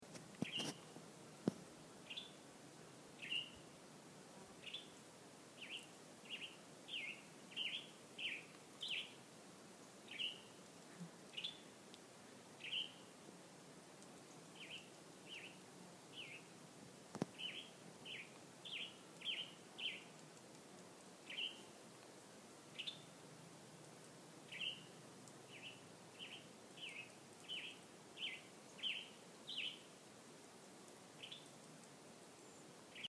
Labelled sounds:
Western Tanager (Piranga ludoviciana)
- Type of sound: song
- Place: Hualapai Mountains, Mohave County, Arizona, United States
- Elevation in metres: 2200
- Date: 2014-06-02 13:00
- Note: Bird was high in a tree about 10m from me and about 15-20m up in the tree